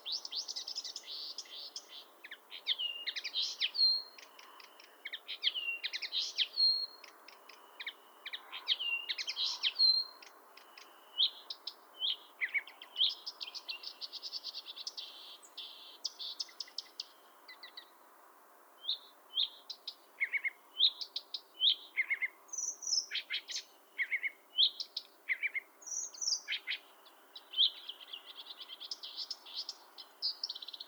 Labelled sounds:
Blyth's Reed Warbler (Acrocephalus dumetorum)
- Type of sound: song